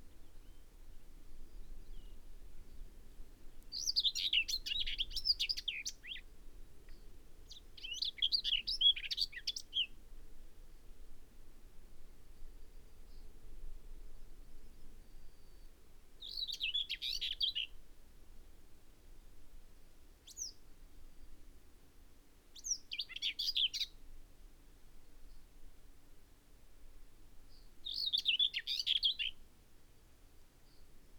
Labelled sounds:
Common Whitethroat (Curruca communis)
- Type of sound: song